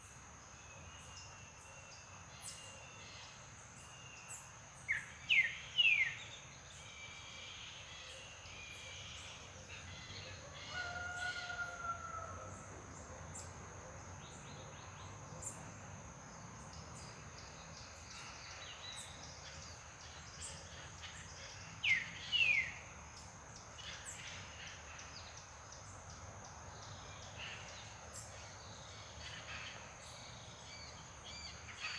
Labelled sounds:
Streaked Saltator (Saltator striatipectus)
- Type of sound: song
- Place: Parque de Multicentro, Cali, Valle del Cauca, Colombia
- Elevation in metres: 1000
- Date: 2020-03-30 08:00
- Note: One individual singing from some guadua trees crossing the river. Recorded with Samsung A7, original in wav format, not modified